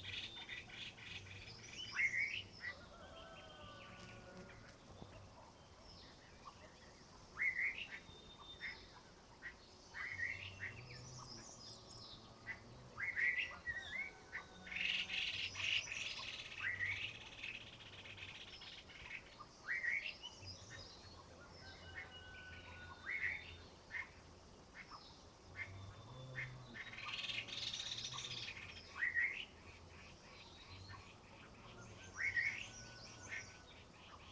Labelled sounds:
Grey-sided Laughingthrush (Pterorhinus caerulatus)